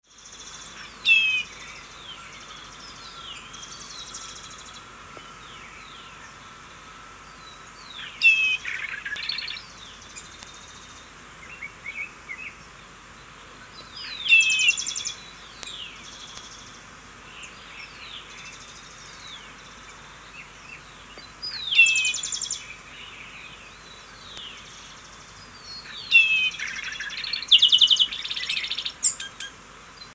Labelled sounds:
Black-and-white Seedeater (Sporophila luctuosa)
- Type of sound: song
- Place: Pichincha: La Buena Esperanza, Tumbaco, Ecuador
- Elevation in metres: 2300
- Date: 1993-12-27